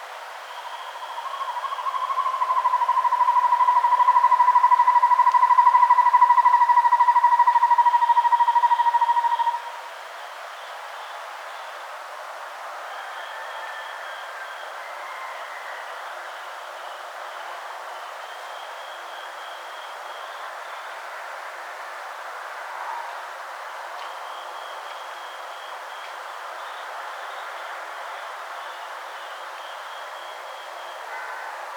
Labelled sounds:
Asian Barred Owlet (Glaucidium cuculoides)
- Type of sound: song